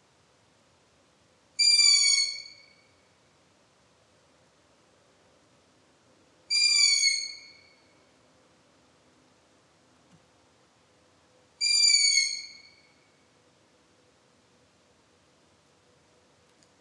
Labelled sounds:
Long-eared Owl (Asio otus)
- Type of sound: begging call